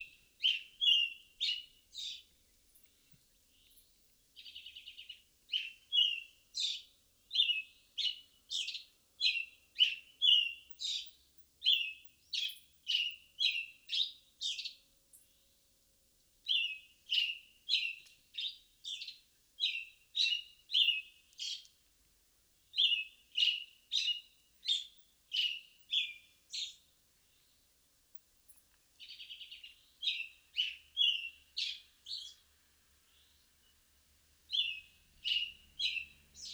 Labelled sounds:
American Robin (Turdus migratorius)
- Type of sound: song
- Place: San José del Pacifico, San Mateo Río Hondo, Oaxaca, Mexico
- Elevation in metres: 2600
- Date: 2024-03-09 06:07